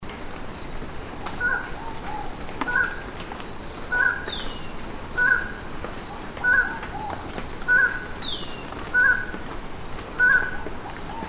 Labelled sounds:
Highland Tinamou (Nothocercus bonapartei)
- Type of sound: song
- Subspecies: plumbeiceps
- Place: Zamora-Chinchipe: Santa Cecilia track, above Paquisha, Ecuador
- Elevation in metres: 1730
- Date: 2016-11-26 07:30
- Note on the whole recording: In humid forest on ridgecrest